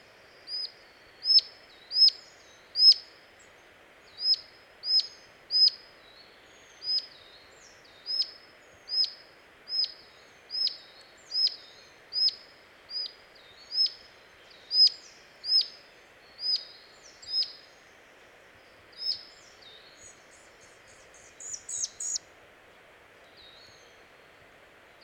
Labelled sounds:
Collared Flycatcher (Ficedula albicollis)
- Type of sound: call, song
- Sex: male
- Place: Orașul Tălmaciu, Județul Sibiu, Romania
- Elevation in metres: 1100
- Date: 2015-05-01 8:12